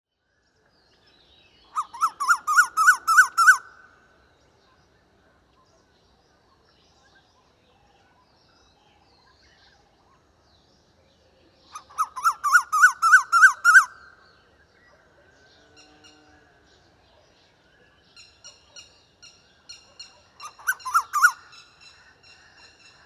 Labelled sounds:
Asian Koel (Eudynamys scolopaceus)
- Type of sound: song
- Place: Wildlife Institute of India Campus, Uttarakhand, India
- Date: 2019-04-13 6:20